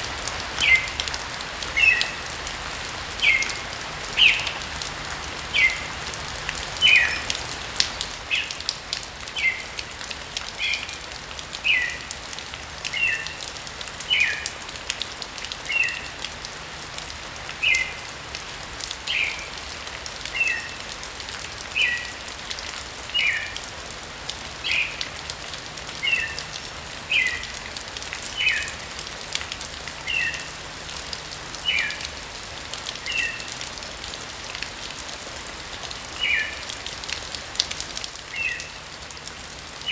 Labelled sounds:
Red-legged Thrush (Turdus plumbeus)
- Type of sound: song